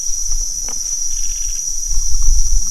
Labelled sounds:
Crimson-mantled Woodpecker (Colaptes rivolii)
- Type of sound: song
- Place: San Andrés de Cuerquía, Antioquia, Colombia
- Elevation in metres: 2600
- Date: 2016-04-19 16:00